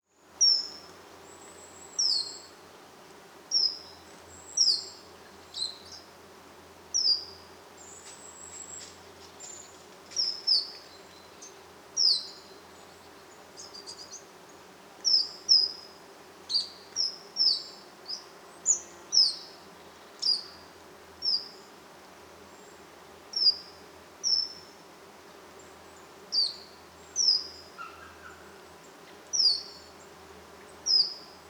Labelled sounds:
Coal Tit (Periparus ater)
- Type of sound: call
- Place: Sainte-Colombe-sur-Guette, Aude, Occitanie, France
- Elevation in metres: 1300
- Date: 2022-10-30 11:30